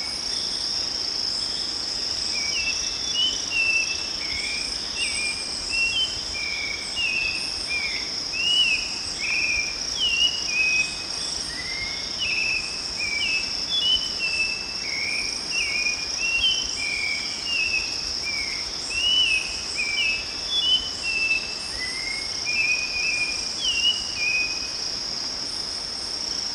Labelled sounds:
Dagua Thrush (Turdus daguae)
- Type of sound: song